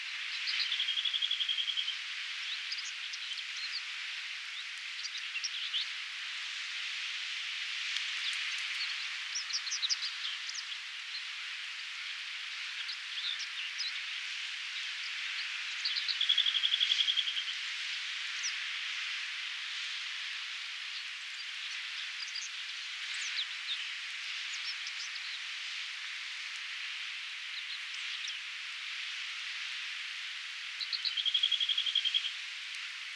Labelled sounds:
Lesser Whitethroat (Curruca curruca)
- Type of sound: call, song
- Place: Gedser, Gedser bird observatory and ringing station (GFU), Denmark
- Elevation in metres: 4
- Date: 2013-05-22 08:57